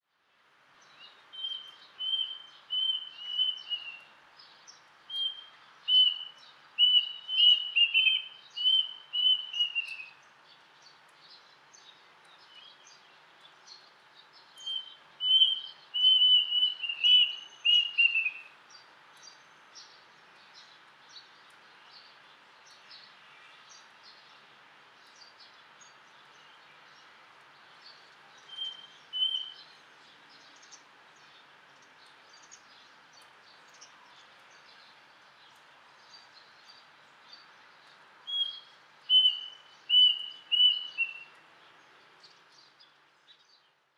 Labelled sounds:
Plaintive Cuckoo (Cacomantis merulinus)
- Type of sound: song
- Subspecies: querulus
- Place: Ban Donekoi, Vientiane, Vientiane Prefecture, Laos
- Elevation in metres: 170
- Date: 2024-03-25 13:00
- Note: Two males "competing" in song, perched in tree canopy, then flying off; sparrows (House/Tree) in background